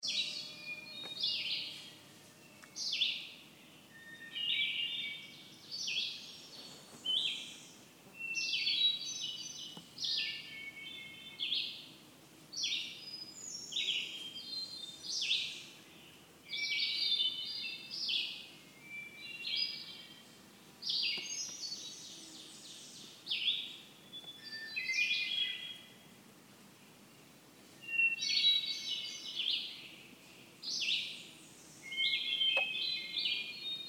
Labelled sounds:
Hermit Thrush (Catharus guttatus)
- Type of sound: song
- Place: Newfield, Tompkins County, New York, United States
- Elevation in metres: 550
- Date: 2020-06-06 07:30